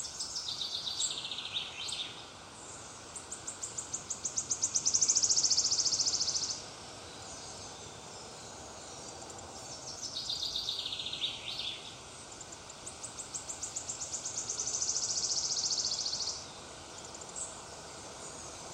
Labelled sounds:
Wood Warbler (Phylloscopus sibilatrix)
- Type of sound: song